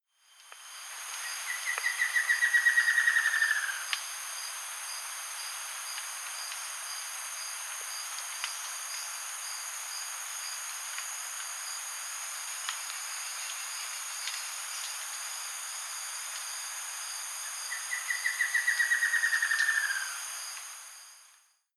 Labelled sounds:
Scarlet-rumped Trogon (Harpactes duvaucelii)
- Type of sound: song
- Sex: male
- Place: nr. Lesan Protection Forest, Kabupaten Berau, Kalimantan Timur, Indonesia
- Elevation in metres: 90
- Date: 2019-07-16 17:30